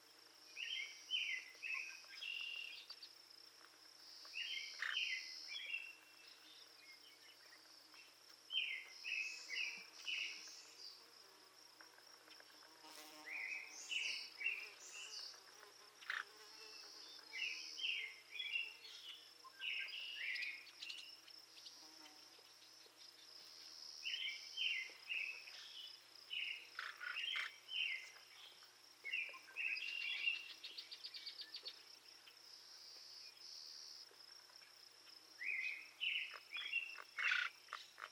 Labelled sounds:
American Cliff Swallow (Petrochelidon pyrrhonota)
- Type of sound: call